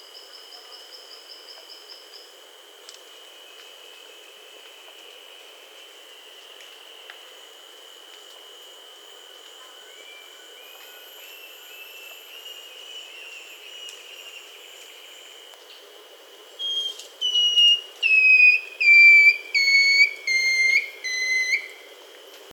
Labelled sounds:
Long-tailed Woodcreeper (Deconychura longicauda)
- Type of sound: song